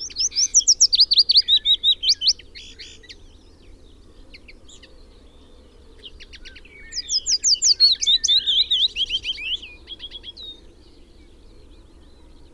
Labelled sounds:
Willow Warbler (Phylloscopus trochilus)
- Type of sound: song